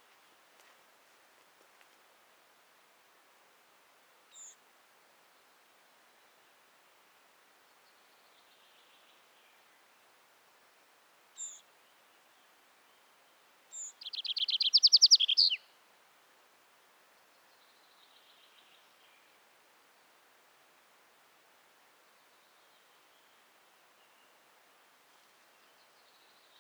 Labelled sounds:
Tree Pipit (Anthus trivialis)
- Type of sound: song